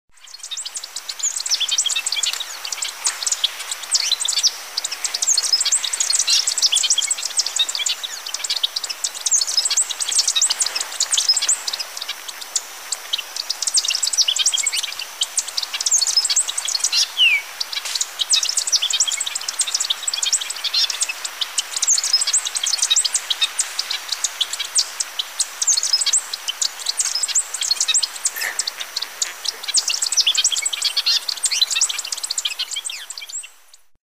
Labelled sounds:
Golden-rumped Euphonia (Chlorophonia cyanocephala)
- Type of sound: duet
- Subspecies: pelzelni
- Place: Pichincha: Mindo area, Ecuador
- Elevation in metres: 1200